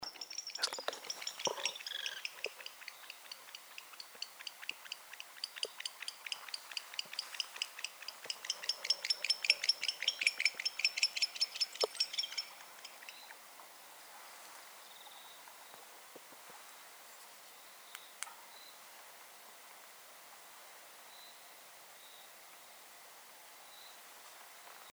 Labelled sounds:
American Barn Owl (Tyto furcata)
- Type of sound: call
- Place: Edinburg, Hidalgo, Texas, United States
- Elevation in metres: 20
- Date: 2013-11-15 00:30
- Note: Natural metallic clinking notes from unseen birds (same as in XC154980) from static perch in open Prosopis brushland. Moon was 2/3 full and waxing, giving off much light. Lots of vocalizations from night birds this night